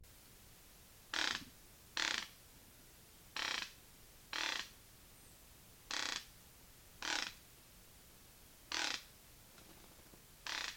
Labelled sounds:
Plate-billed Mountain Toucan (Andigena laminirostris)
- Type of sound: song
- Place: Nariño, Mallama, Reserva Natural La Planada, Al sur de Ricaurte, Colombia
- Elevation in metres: 1800
- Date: 1991-06-18